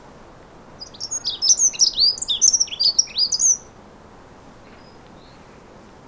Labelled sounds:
Dunnock (Prunella modularis)
- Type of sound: song
- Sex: male
- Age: adult
- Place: Maarssen, Stichtse Vecht, Utrecht, Netherlands
- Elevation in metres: 0
- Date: 2023-04-05 12:33
- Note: @2 meters in top of conifer in my garden